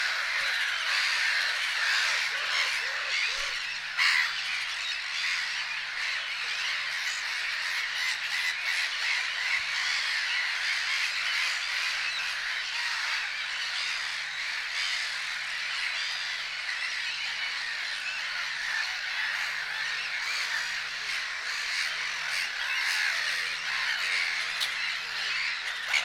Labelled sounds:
Black-headed Gull (Chroicocephalus ridibundus)
- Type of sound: alarm call, begging call, call, flight call
- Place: Hirsholmene, Frederikshavn, Denmark
- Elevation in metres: 0
- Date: 2022-06-04 09:00
- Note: breeding colony of +200 pairs